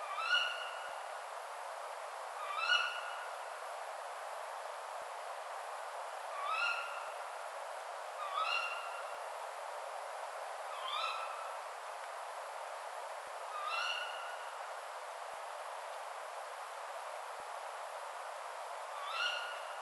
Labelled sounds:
Tawny Owl (Strix aluco)
- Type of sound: call